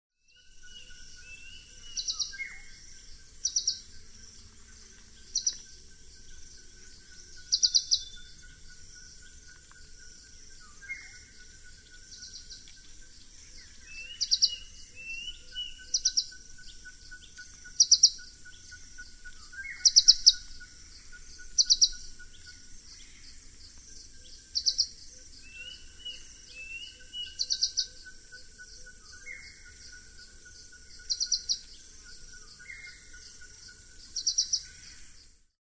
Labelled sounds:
Collared Sunbird (Hedydipna collaris)